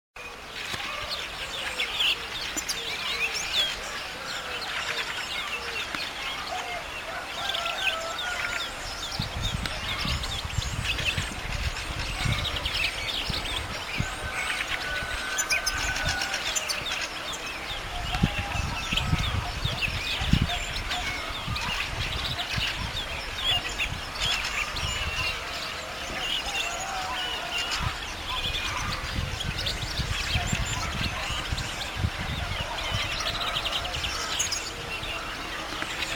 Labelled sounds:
Song Thrush (Turdus philomelos)
- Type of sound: song
- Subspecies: philomelos
- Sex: male
- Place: Toky, Pidvolochys'kyi district, Ternopil's'ka oblast, Ukraine
- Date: 2017-03-23 12:00